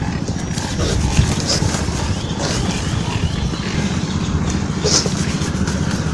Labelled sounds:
Turkey Vulture (Cathartes aura)
- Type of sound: call, wing flaps
- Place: Costa del Este, near Panama City, Panama
- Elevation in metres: 0
- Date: 2020-04-30 06:45